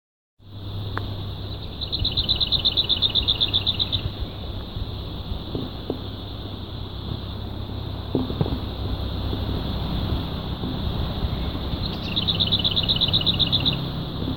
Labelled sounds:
Lesser Whitethroat (Curruca curruca)
- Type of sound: song?
- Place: Harste (near Göttingen), Niedersachsen, Germany
- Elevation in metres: 240
- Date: 2020-05-25 11:00
- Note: Bird was singing (?) in a strip of a dense shrub thicket between a fertilized meadow and a dry grassland. Only could glimpse it for a second: A rather small bird (size tit/sparrow) with grey or brown color and what seemed to be a black cap (appearance very uncertain). Der Vogel sang (?) in einem dichten Gehölzstreifen zwischen einer Fettweide und einem Trockenrasen. Sichtbar nur für eine Sekunde: Ein recht kleiner Vogel (Größe Meise/Sperling) mit grauer oder brauner Färbung und einer Art schwarzen Kappe (Aussehen sehr unsicher). Sorry for the quality, recording volume has been increased for better audibility